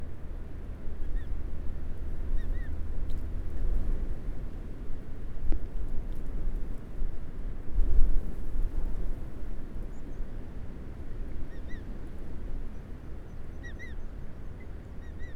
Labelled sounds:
Common Redshank (Tringa totanus)
- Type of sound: call
- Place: Dervaig, Argyll and Bute, Scotland, United Kingdom
- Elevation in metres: 0
- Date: 2015-04-12 16:01
- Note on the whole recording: Redshank call ... not filtered ... parabolic ... quiet calls of feeding flock